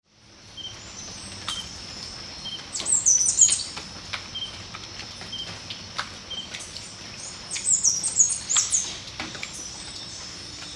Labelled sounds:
Orange-billed Sparrow (Arremon aurantiirostris)
- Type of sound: song
- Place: Pichincha: Milpe, Ecuador
- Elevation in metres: 1000
- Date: 2021-04-16 16:52